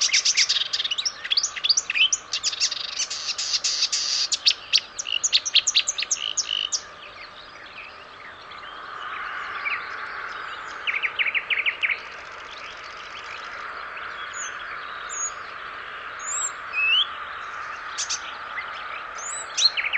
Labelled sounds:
Marsh Warbler (Acrocephalus palustris)
- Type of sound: song